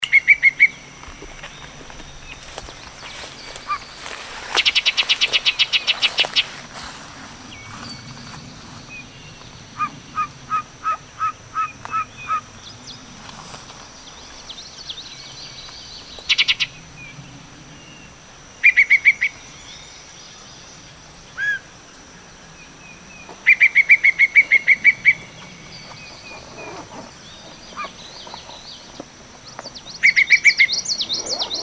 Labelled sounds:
Yellow-breasted Chat (Icteria virens)
- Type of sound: song
- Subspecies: virens
- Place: Seven Islands Wildlife Refuge, Knoxville, Tennessee, United States
- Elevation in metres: 150
- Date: 2012-06-17